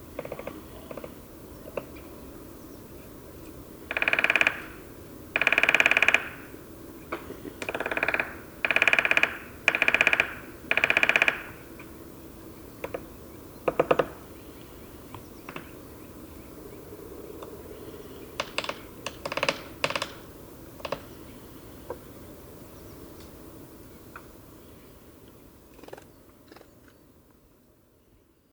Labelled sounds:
Lesser Spotted Woodpecker (Dryobates minor)
- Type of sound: drumming